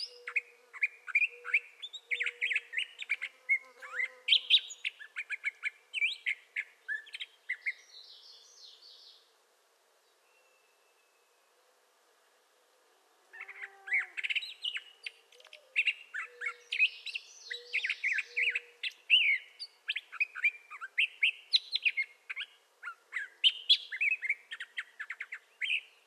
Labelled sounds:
Curve-billed Thrasher (Toxostoma curvirostre)